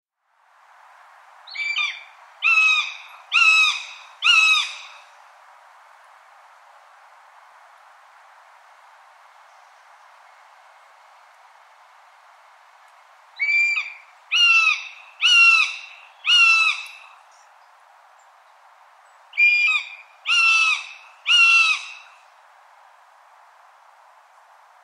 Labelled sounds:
Common Buzzard (Buteo buteo)
- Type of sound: begging call
- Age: juvenile
- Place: Haagse Bos W, Den Haag, ZH, Netherlands
- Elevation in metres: 1
- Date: 2011-08-05 13:00
- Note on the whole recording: Two clips of a young fledgeling close to a very noisy road . In the second clip (after 1:08) a parent was present and the calls have an 'asthmatic' introduction. [52.085, 4.327] This recording replaces 90503